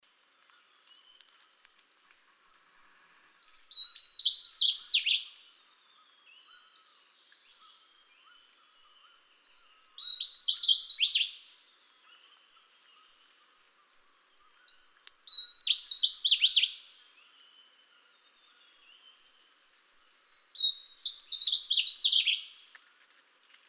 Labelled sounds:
Slaty-bellied Tesia (Tesia olivea)
- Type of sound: song
- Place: Eagle Nest, Bompu camp area, Arrunachal Pradesh, India
- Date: 2018-04-01 09:30